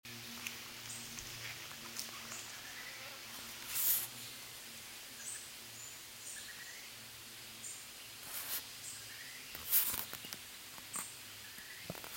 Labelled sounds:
Plain Antvireo (Dysithamnus mentalis)
- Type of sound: song
- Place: SAO PAULO, Brazil
- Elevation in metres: 500
- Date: 2012-02-01
- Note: The background song